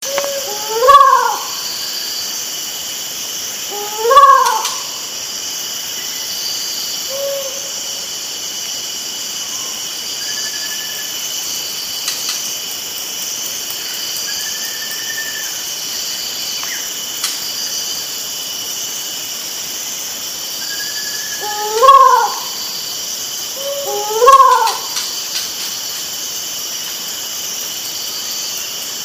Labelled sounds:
Mottled Wood Owl (Strix ocellata)
- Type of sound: call
- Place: Bardia NP, Dalla Corridor, Nepal
- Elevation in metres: 140
- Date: 2015-06-17 19:00
- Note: NEW IN NEPAL!! edited and amplified. This is the quivering wake-up call from this Stix, the only one to make this sound at sunset. It is by this sound that the birds are identified. Birds where reacting to the playback first night, other night they seem to be frightened by it and called less from more distance. This is the first time the species is recorded in Nepal, it has not previous been mentioned in 'Birds of Nepal' by Inskipp, not even in the vagrant list. So we where vary careful to upload the sound first. But now we are sure because the identification has been approved by Carol and Tim Inskipp and the species will be in there next "Field guide of Nepal"! Also you can read more about this in the 'unknown species' pages in XC